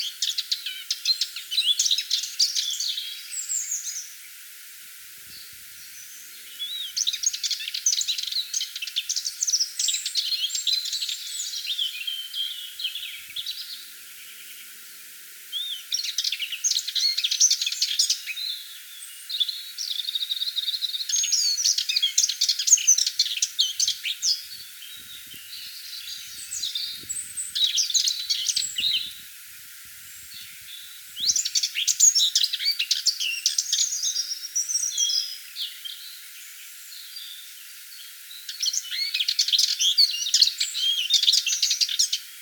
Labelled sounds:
Eastern Subalpine Warbler (Curruca cantillans)
- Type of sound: song